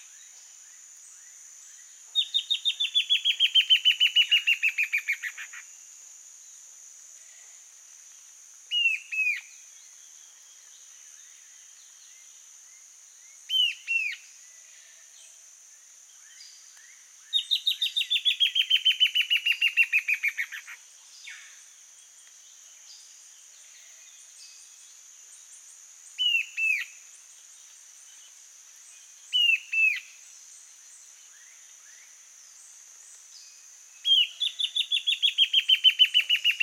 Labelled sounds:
Ash-breasted Antbird (Myrmoborus lugubris)